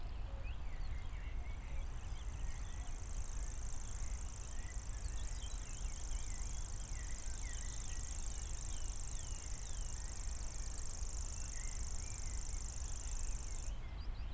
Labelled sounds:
Common Grasshopper Warbler (Locustella naevia)
- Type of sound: song
- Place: NSG Ochsenweide (near Moorweg), Niedersachsen, Germany
- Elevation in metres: 0
- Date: 2020-05-24 00:00